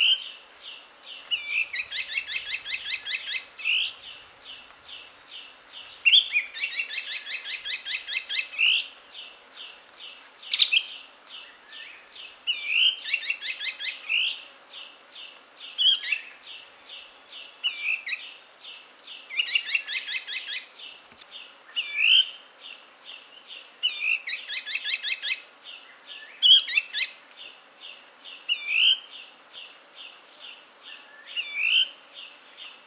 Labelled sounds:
Striated Bulbul (Alcurus striatus)